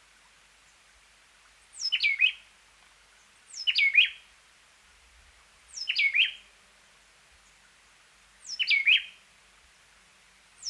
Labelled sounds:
Grey-breasted Wood Wren (Henicorhina leucophrys)
- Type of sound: song